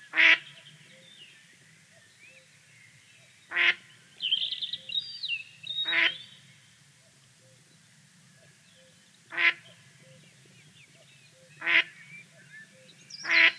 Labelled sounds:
Mallard (Anas platyrhynchos)
- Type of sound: call